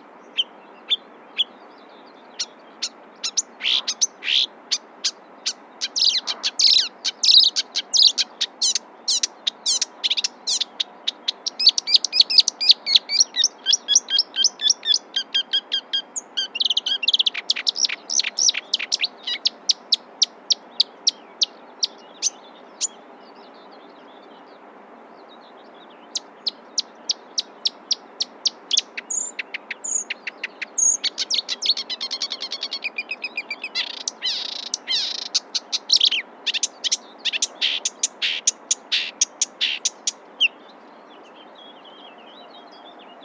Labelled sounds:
Marsh Warbler (Acrocephalus palustris)
- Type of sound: song